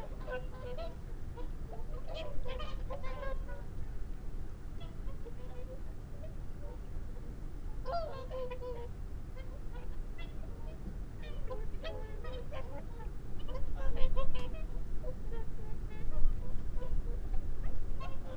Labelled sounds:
Whooper Swan (Cygnus cygnus)